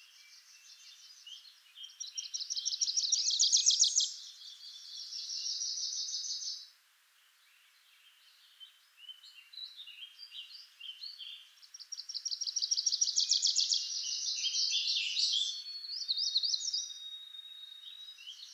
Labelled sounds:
Wilson's Warbler (Cardellina pusilla)
- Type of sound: song